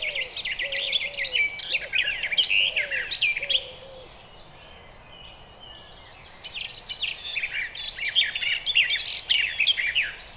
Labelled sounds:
Garden Warbler (Sylvia borin)
- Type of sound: song